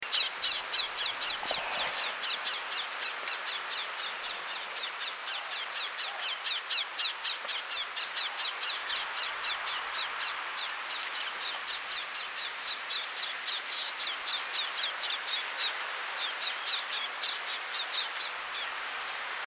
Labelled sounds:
Variable Sunbird (Cinnyris venustus)
- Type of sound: call
- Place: Malawi, Nyika NP, grassland nr Chowo Forest, Rumphi, Northern Region
- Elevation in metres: 2200
- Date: 2015-11-30 16:45